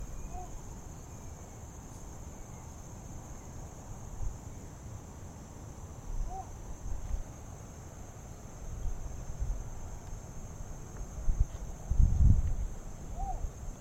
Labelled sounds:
Least Bittern (Ixobrychus exilis)
- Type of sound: song
- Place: Alagado do Cupe - Pousada Tabapitanga -Porto de Galinhas, Ipojuca, Pernambuco, Brazil
- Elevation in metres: 0
- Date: 2023-09-17 6:20